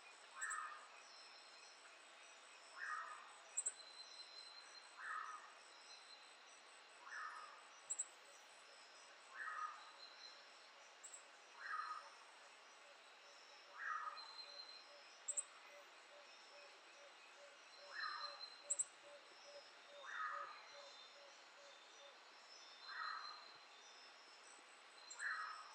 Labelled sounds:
Tawny-bellied Screech Owl (Megascops watsonii)
- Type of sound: song